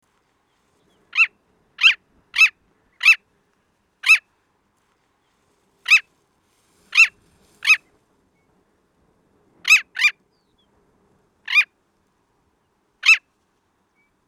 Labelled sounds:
Long-tailed Jaeger (Stercorarius longicaudus)
- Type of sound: call
- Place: Dalton Highway, Mile 405 Pipeline Access Road, North Slope Borough, Alaska, United States
- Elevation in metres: 30
- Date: 2014-07-02 18:00
- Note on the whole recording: calls from a pair of birds near a nest in fairly wet tundra. The more vocal bird was flying in circles at close range, and occasionally swooping at us, while the other tended to stay much farther away